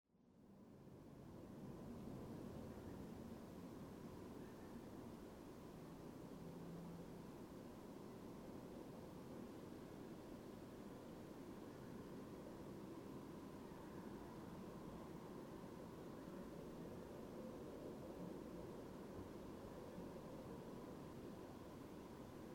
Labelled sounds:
Pink-footed Goose (Anser brachyrhynchus)
- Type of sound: nocturnal flight call
- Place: Great Britain (near Hexham), Northumberland, England, United Kingdom
- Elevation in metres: 150
- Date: 2021-09-25 00:00
- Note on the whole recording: Nocmig recording from garden. Telinga parabola and stereo mic Mk2. Hpf on mic and recorder around 250 Hz - no other processing. There were around 10 large skein of these geese between 10pm and 4 am - this is one example